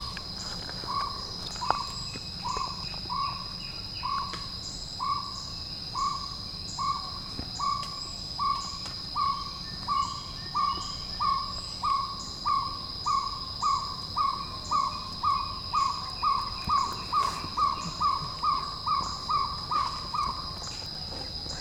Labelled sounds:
Javan Owlet (Glaucidium castanopterum)
- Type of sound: song
- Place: Pura Luhur Batukaru, Bali, Indonesia
- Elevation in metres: 850
- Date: 2017-08-30 14:47